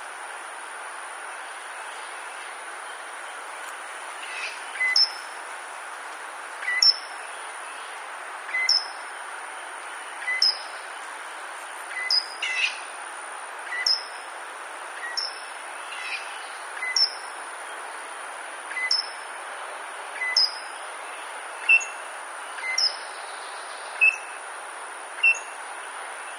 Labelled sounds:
Loggerhead Shrike (Lanius ludovicianus)